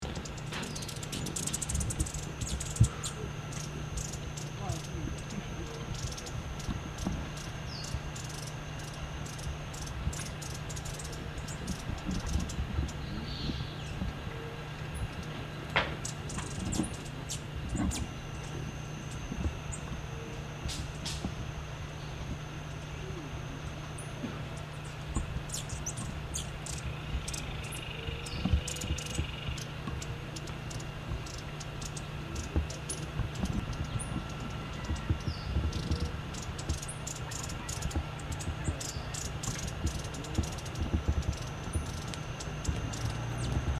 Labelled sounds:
Crowned Woodnymph (Thalurania colombica)
- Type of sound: call
- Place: El Valle de Anton, Cocle, Panama
- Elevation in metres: 600
- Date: 2007-01-05 14:00